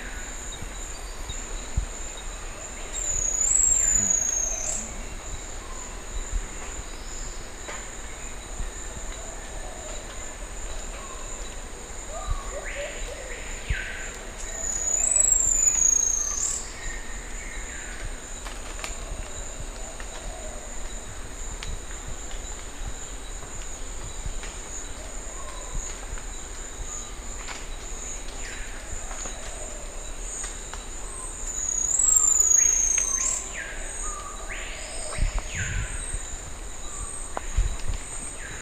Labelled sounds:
Golden-crowned Spadebill (Platyrinchus coronatus)
- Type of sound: song